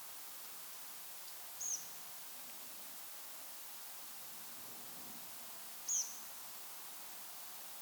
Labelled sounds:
Tree Pipit (Anthus trivialis)
- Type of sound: nocturnal flight call
- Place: Amersfoort, Amersfoort, Utrecht, Netherlands
- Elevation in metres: 30
- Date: 2022-08-14 04:19